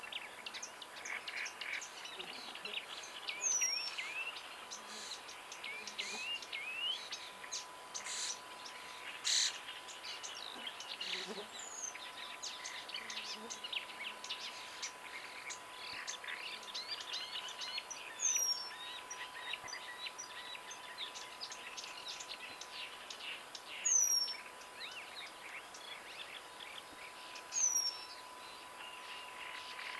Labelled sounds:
Eurasian Penduline Tit (Remiz pendulinus)
- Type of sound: call
- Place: Dubrava, Brescki rajon, Brest Region, Belarus
- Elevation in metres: 160
- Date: 2023-05-31 09:28